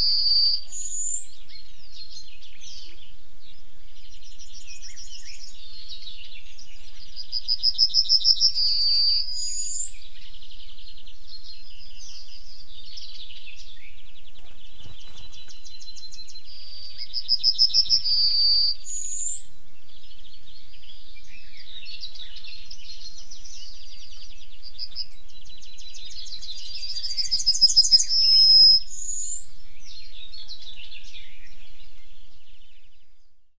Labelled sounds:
Yellowhammer (Emberiza citrinella)
- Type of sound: song